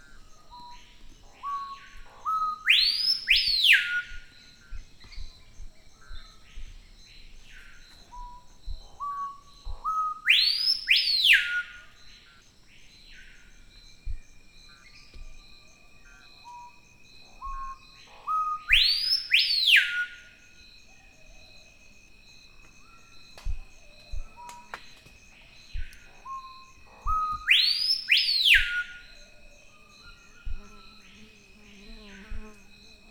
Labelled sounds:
Screaming Piha (Lipaugus vociferans)
- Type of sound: song